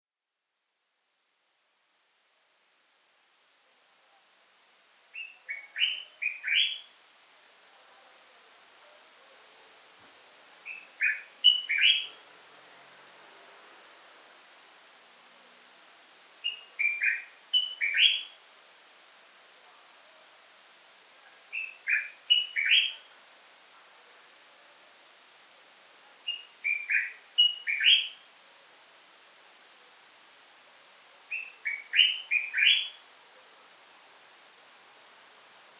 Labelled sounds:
Common Bulbul (Pycnonotus barbatus)
- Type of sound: song
- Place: Freetown, Western Area Urban, Western Area, Sierra Leone
- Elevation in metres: 10
- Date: 2023-01-19 06:10